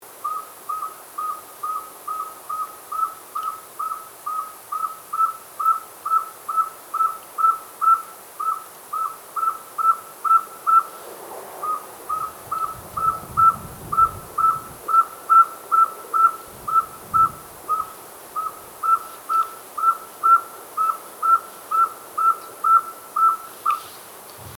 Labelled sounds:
Northern Saw-whet Owl (Aegolius acadicus)
- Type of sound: call
- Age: adult
- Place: Round Mountain, Nye County, Nevada, United States
- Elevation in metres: 2300
- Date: 2023-06-23 04:00
- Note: About 10m away in pinyon-juniper forest. Heard calling more distantly and then called in closer with playback